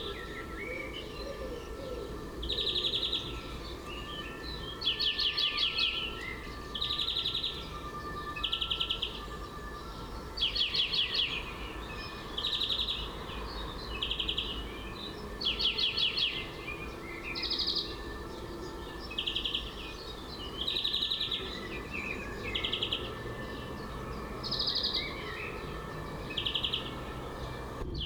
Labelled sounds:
European Greenfinch (Chloris chloris)
- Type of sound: song